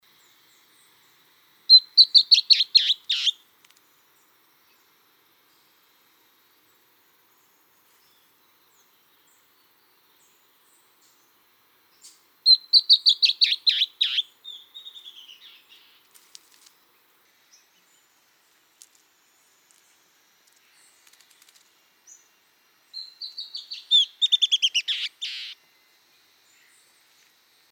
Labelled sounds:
Bertoni's Antbird (Drymophila rubricollis)
- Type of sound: female song, song
- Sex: male
- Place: Teresopolis. Alto da Posse, Brazil
- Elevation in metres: 1300
- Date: 2001-03-13 09:24
- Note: In a clump of exotic bamboo. In the first song the male sings alone, in the second the female follows the male, in the background, and in the third the female again sings second but this time in the foreground